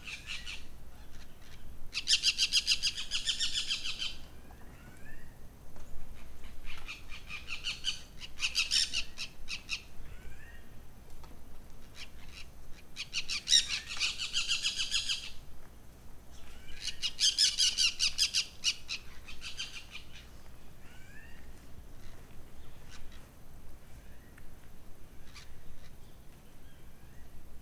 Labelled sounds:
Orange-fronted Parakeet (Eupsittula canicularis)
- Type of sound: call